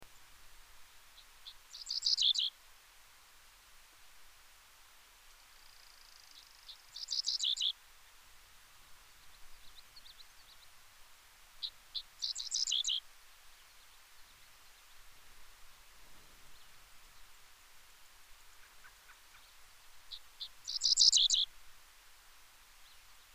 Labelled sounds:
Dickcissel (Spiza americana)
- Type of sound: song
- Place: Sax-Zim Bog, St. Louis Co., Minnesota, United States
- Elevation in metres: 400
- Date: 2021-06-19 12:30